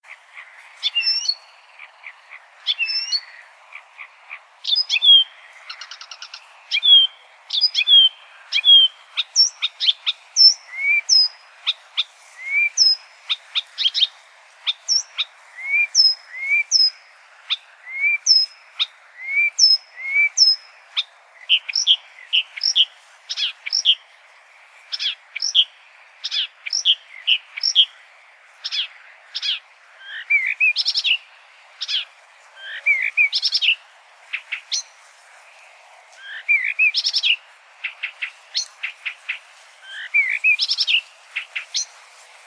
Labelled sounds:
Blyth's Reed Warbler (Acrocephalus dumetorum)
- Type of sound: song
- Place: Rieselfelder Braunschweig, Watenbüttel, Germany
- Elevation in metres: 70
- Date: 2011-06-04 23:30
- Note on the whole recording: Rare in Germany